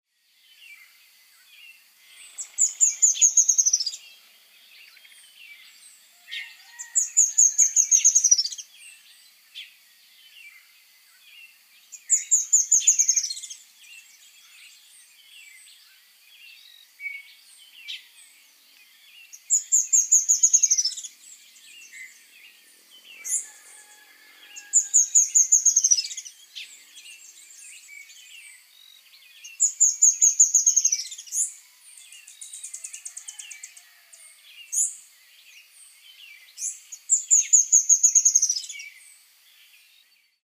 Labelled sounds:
Red-faced Spinetail (Cranioleuca erythrops)
- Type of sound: song
- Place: Mindo, Pichincha, Ecuador
- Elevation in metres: 1200
- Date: 2013-12-05 06:51